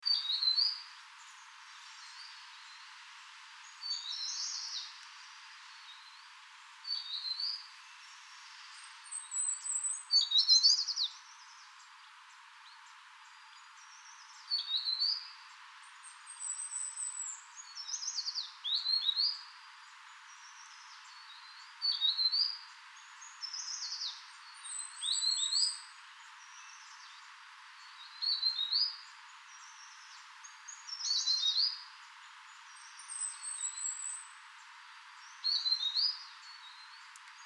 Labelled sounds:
Grey-headed Canary-flycatcher (Culicicapa ceylonensis)
- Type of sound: song
- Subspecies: calochrysea
- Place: Wugongshan, Anfu County, Ji'an, Jiangxi Sheng, China
- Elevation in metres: 950
- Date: 2014-05-10 14:30
- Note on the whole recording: same 2 individuals as XC304698